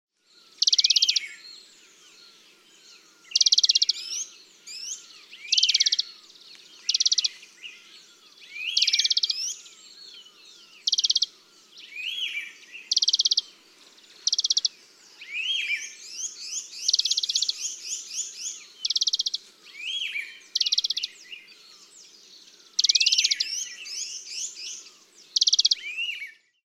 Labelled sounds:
Ultramarine Flycatcher (Ficedula superciliaris)
- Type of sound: call
- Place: NW of Pangot, Uttarakhand, India
- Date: 2019-04-13 06:30